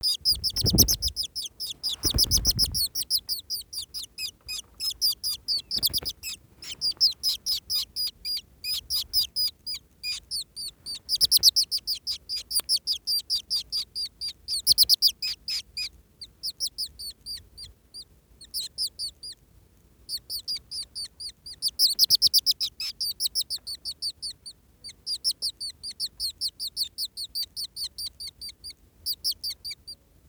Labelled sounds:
Tropical Kingbird (Tyrannus melancholicus)
- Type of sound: alarm call
- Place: Topolobampo, Ahome, Sinaloa, Mexico
- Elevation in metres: 40
- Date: 2020-05-19 08:00